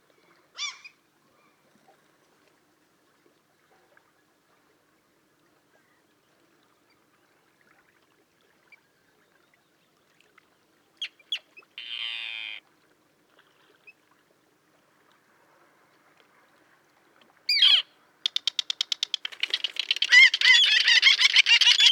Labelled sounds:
Arctic Tern (Sterna paradisaea)